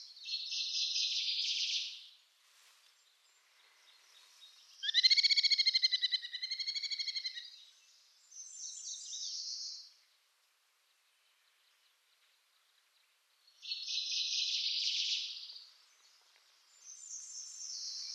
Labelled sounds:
Merlin (Falco columbarius)
- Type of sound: call